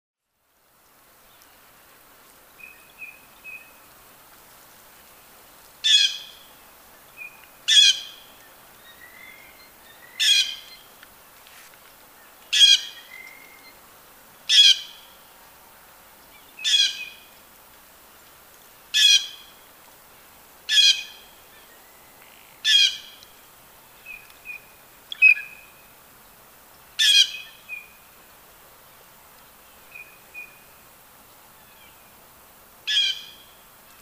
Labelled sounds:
Blue Jay (Cyanocitta cristata)
- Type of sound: call
- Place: Buck Lake Conservation Area, Mims, Brevard County, Florida, United States
- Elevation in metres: 0
- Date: 2019-01-29 10:08
- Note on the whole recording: three